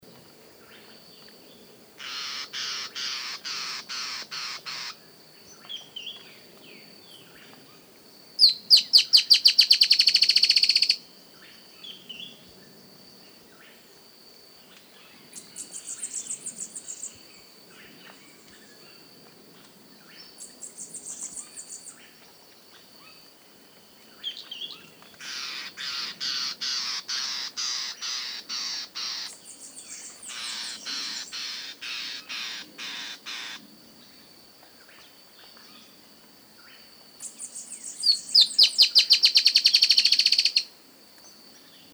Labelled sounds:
Dusky-tailed Antbird (Drymophila malura)
- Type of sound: call, song
- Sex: male
- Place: Ubatuba, SP. Folha Seca, Brazil
- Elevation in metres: 10
- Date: 1995-07-21 08:05
- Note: in low bushes in open area near humid forest